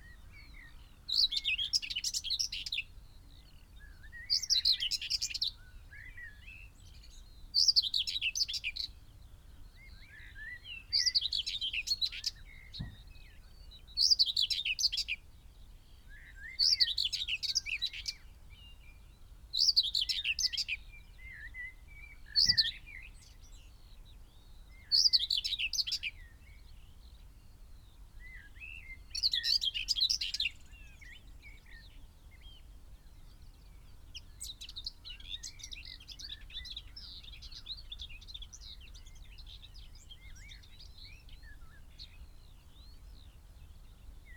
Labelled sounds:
Common Whitethroat (Curruca communis)
- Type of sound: song